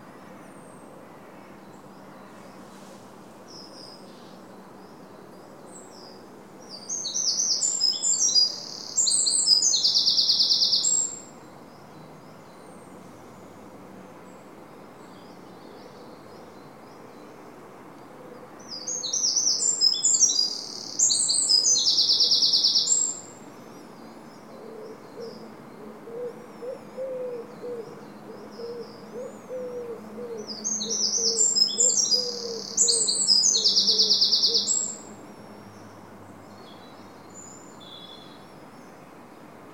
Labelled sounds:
Eurasian Wren (Troglodytes troglodytes)
- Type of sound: song